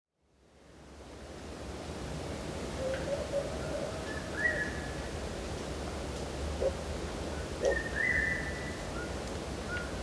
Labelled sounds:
Large Hawk-Cuckoo (Hierococcyx sparverioides)
- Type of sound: song
- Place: Shivapuri National Park, Kathmandu, Bagmati Province, Nepal
- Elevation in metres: 2400
- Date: 2023-03-13 03:30